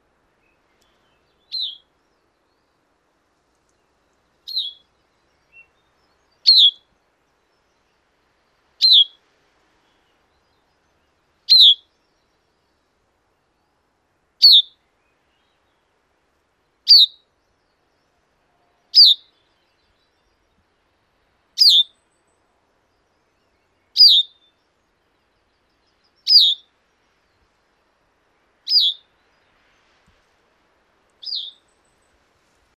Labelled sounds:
Bicknell's Thrush (Catharus bicknelli)
- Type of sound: call